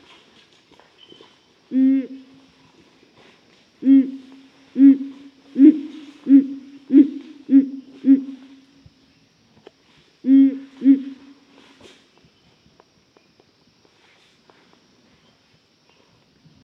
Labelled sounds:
Vermiculated Fishing Owl (Scotopelia bouvieri)
- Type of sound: song